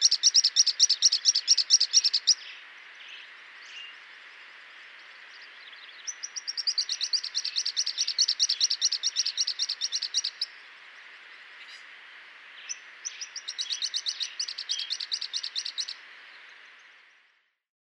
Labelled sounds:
Plain-mantled Tit-Spinetail (Leptasthenura aegithaloides)
- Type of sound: song